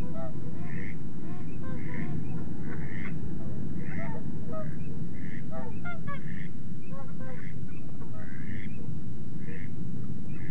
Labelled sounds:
Mallard (Anas platyrhynchos)
- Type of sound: call